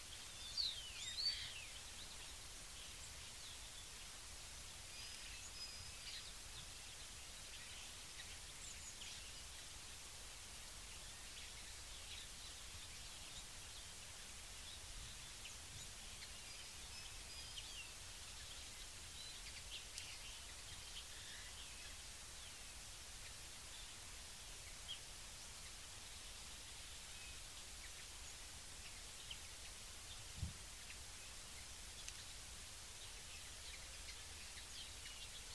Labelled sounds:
Common Linnet (Linaria cannabina)